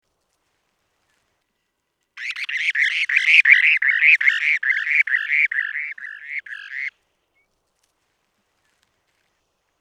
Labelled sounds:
Rock Sandpiper (Calidris ptilocnemis)
- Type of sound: song
- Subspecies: tschuktschorum
- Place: Mile 34 Ridge, Teller Highway, Nome Census Area, Alaska, United States
- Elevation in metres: 190
- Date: 2013-06-03 00:10
- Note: song during a short flight display in response to playback from the same bird as in XC139478. During the flight display the bird flew a short distance not far off the ground